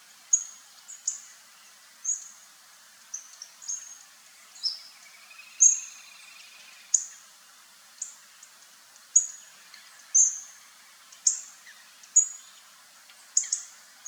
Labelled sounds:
Hawfinch (Coccothraustes coccothraustes)
- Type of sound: call
- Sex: male
- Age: adult
- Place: Parco Cassinis, Città metropolitana di Milano, Lombardia, Italy
- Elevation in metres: 110
- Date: 2024-03-05 14:00